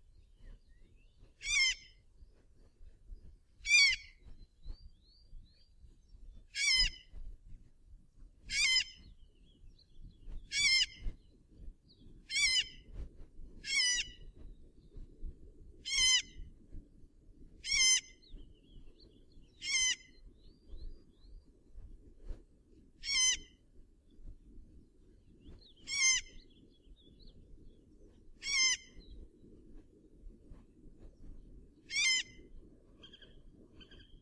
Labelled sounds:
Brown Jay (Psilorhinus morio)
- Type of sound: call